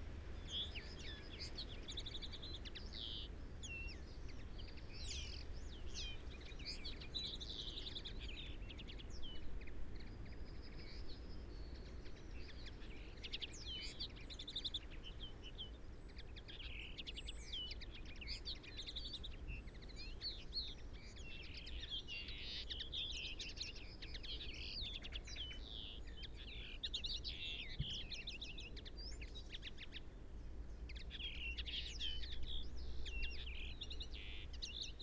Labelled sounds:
Common Linnet (Linaria cannabina)
- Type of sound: song